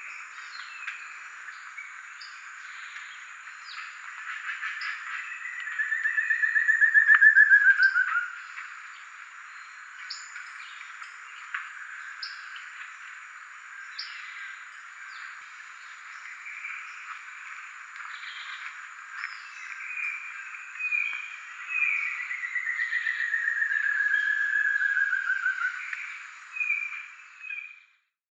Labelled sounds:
Black-striped Woodcreeper (Xiphorhynchus lachrymosus)
- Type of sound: song